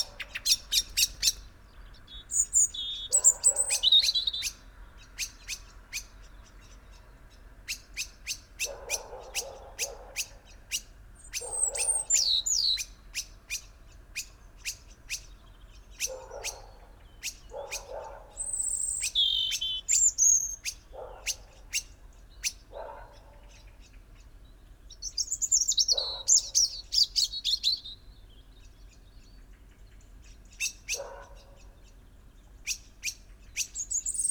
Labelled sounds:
European Robin (Erithacus rubecula)
- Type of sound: song